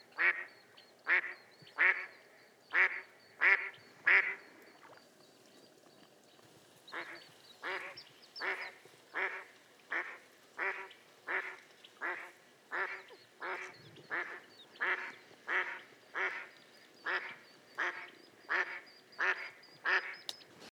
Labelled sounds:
Mexican Duck (Anas diazi)
- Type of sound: call